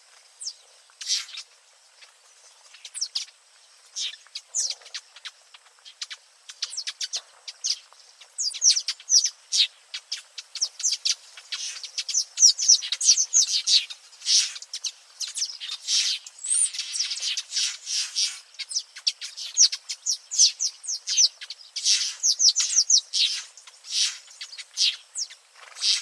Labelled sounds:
Black-headed Weaver (Ploceus melanocephalus)